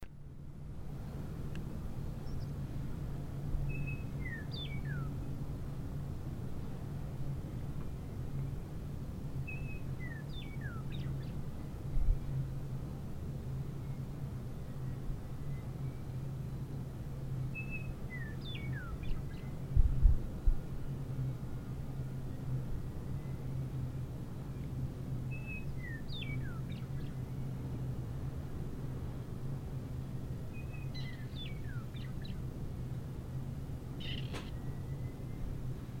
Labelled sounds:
Western Meadowlark (Sturnella neglecta)
- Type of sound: flight song, song
- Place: Kevin Rim, Toole County, Montana, United States
- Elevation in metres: 1200
- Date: 2015-03-30 07:41